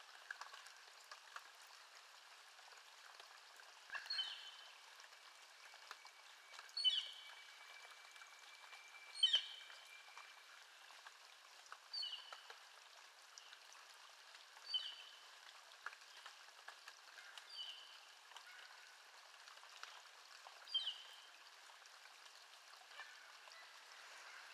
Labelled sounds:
Eared Quetzal (Euptilotis neoxenus)
- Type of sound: song